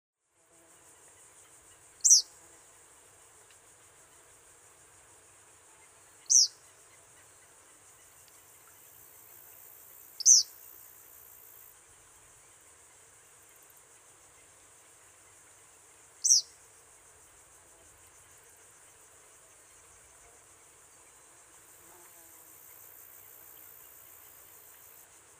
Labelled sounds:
Eastern Kingbird (Tyrannus tyrannus)
- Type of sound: call
- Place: Biolab Road, Canaveral National Seashore, Brevard County, Florida, United States
- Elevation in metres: 0
- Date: 2013-07-18 10:38